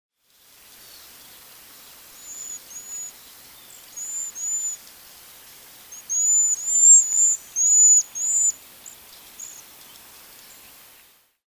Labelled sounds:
Cedar Waxwing (Bombycilla cedrorum)
- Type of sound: flight call
- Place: Crescent Drive, Melbourne, Brevard County, Florida, United States
- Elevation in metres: 10
- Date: 2018-04-01 07:30